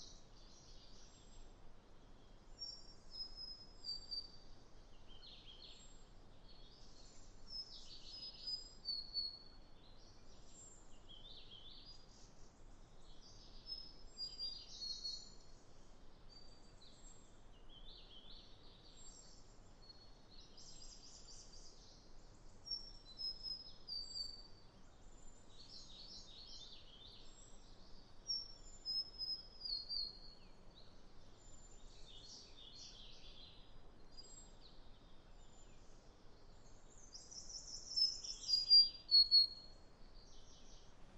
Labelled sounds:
Large-billed Leaf Warbler (Phylloscopus magnirostris)
- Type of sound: song